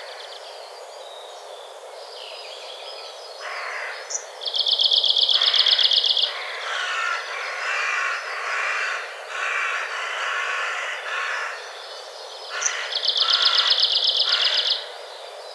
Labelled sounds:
Carrion Crow (Corvus corone)
- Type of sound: call